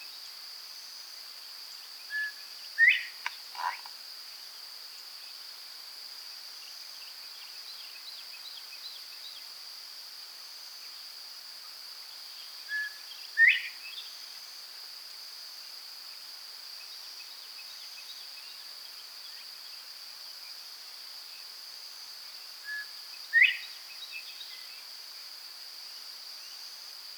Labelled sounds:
Northern Bobwhite (Colinus virginianus)
- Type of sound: song